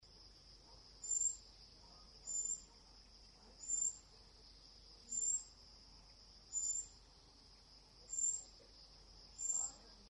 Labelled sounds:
Bar-tailed Treecreeper (Certhia himalayana)
- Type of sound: call
- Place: Sattal Ashram, Nainital, Uttarakhand, India
- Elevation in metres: 1400
- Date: 2015-10-22 09:30